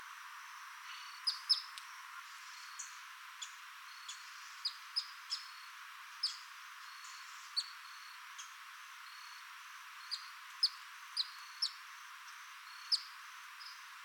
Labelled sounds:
Black Phoebe (Sayornis nigricans)
- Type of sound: call
- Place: El Salto, San Luis Potosi, Mexico
- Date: 2005-12-30 17:00